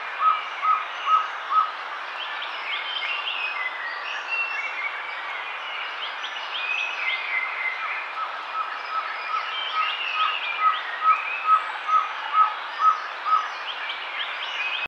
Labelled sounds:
Bar-tailed Trogon (Apaloderma vittatum)
- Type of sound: song